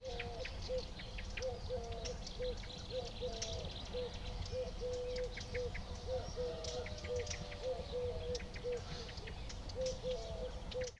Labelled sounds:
Eurasian Collared Dove (Streptopelia decaocto)
- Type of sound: song
- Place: Messinia (near Peroulia), Peloponnese, Peloponnisos Dytiki Ellada ke Ionio, Greece
- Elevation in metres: 40
- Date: 2019-04-04 07:00